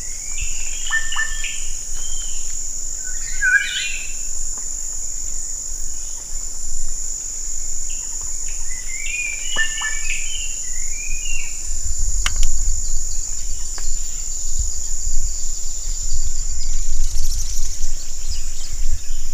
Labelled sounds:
Sulawesi Babbler (Pellorneum celebense)